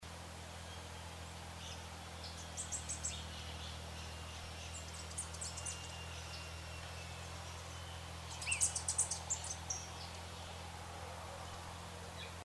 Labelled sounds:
Tamarugo Conebill (Conirostrum tamarugense)
- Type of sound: flight call
- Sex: male
- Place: Pozo Almonte (near La Huayca), Tamarugal, Región de Tarapacá, Chile
- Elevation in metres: 1000
- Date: 2017-02-06 09:30